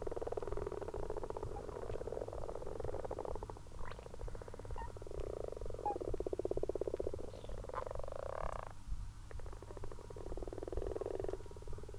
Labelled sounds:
Common Frog (Rana temporaria)
- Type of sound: advertisement call